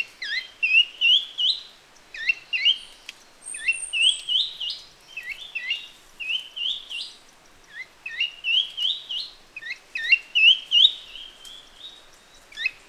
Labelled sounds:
Grey-throated Leaftosser (Sclerurus albigularis)
- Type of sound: song